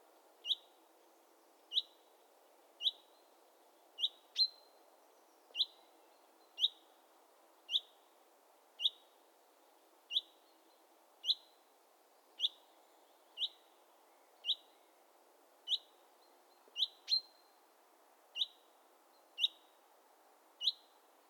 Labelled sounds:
Common Chaffinch (Fringilla coelebs)
- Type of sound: call
- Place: Holmsjöarna, Borlänge, Sweden
- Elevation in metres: 110
- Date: 2015-07-14 06:25